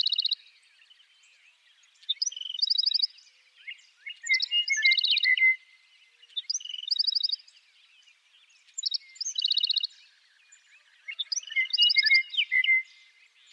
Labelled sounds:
Scott's Oriole (Icterus parisorum)
- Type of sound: dawn song